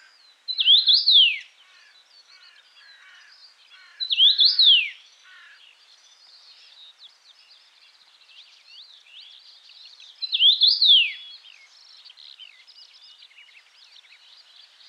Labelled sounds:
Common Rosefinch (Carpodacus erythrinus)
- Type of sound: song